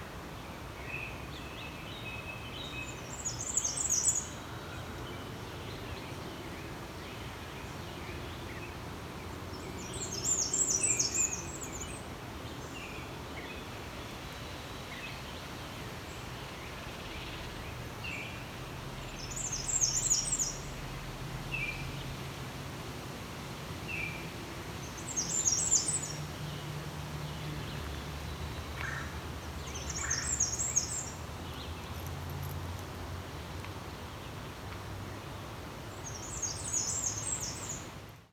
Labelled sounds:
Bay-breasted Warbler (Setophaga castanea)
- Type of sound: song